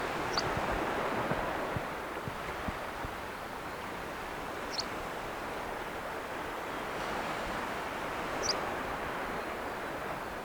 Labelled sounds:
White Wagtail (Motacilla alba)
- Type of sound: call
- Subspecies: alba
- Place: Gedser Odde, Gedser Point, most southern point of Scandinavia, Denmark
- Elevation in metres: 8
- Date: 2014-04-12 07:18
- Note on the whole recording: Calling while collecting food items for young in nest - beak pretty loaded when calling